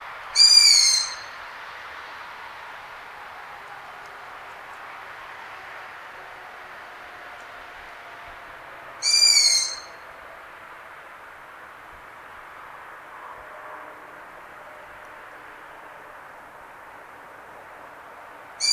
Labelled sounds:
Long-eared Owl (Asio otus)
- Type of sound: call
- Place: Cham ZG, Switzerland
- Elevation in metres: 442
- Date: 2010-07-08 02:50
- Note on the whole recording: calls of older juvenile (plumage almost inseperable from adult)